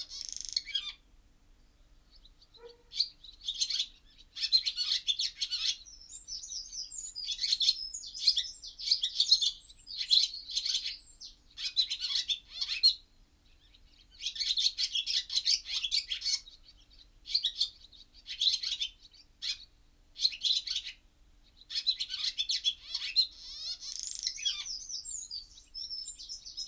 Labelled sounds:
Barn Swallow (Hirundo rustica)
- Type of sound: song